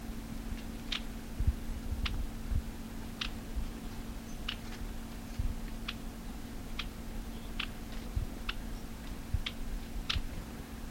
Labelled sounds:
Azara's Spinetail (Synallaxis azarae)
- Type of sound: call
- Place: Ricaurte, RN La Planada, Narino, Colombia
- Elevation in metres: 2000
- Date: 2004-08-13 17:50